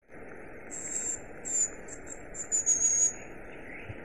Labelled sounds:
Hazel Grouse (Tetrastes bonasia)
- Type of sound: song
- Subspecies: styriacus
- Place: Habkern BE, Switzerland
- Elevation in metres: 1500
- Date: 2013-04-15 08:00
- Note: same as XC129584